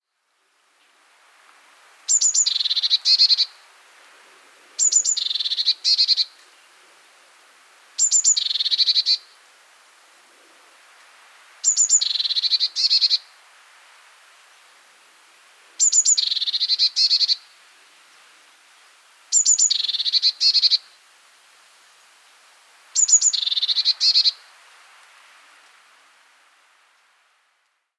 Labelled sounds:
Eurasian Blue Tit (Cyanistes caeruleus)
- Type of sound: call
- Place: Parco Nazionale Alta Murgia, Puglia, Italy
- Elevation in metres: 550
- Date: 2016-05-13 07:00